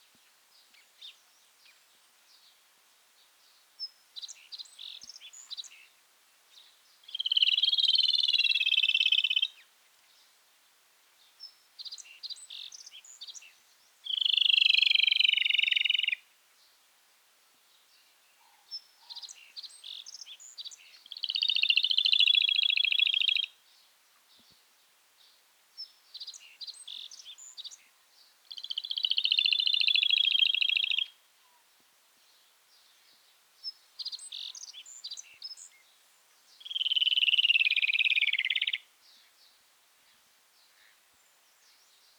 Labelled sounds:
Rufous-tailed Robin (Larvivora sibilans)
- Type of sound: song